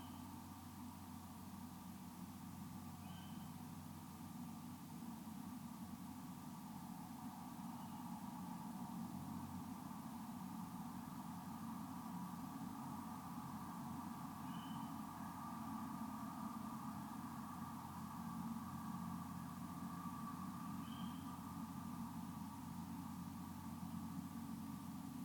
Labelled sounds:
Tawny Owl (Strix aluco)
- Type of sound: call